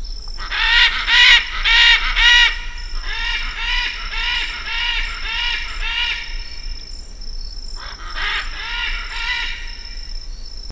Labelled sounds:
Military Macaw (Ara militaris)
- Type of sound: call